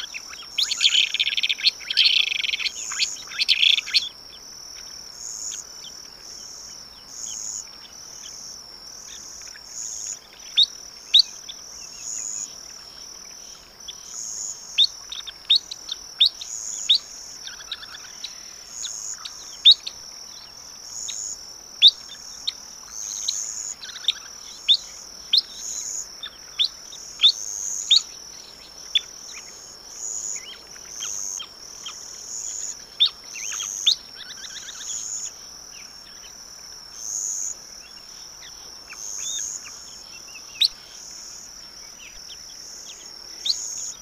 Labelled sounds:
Wilson's Plover (Charadrius wilsonia)